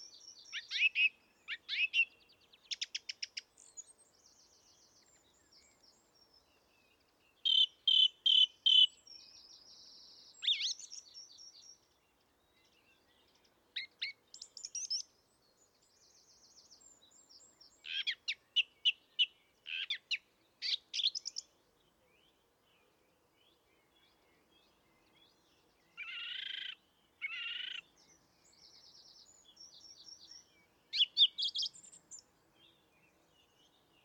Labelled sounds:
Song Thrush (Turdus philomelos)
- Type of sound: song